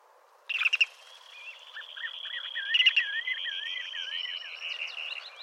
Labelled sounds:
Ruddy Turnstone (Arenaria interpres)
- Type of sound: call
- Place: Balsnes, Tromsø, Troms, Norway
- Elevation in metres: 0
- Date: 2018-05-23 18:00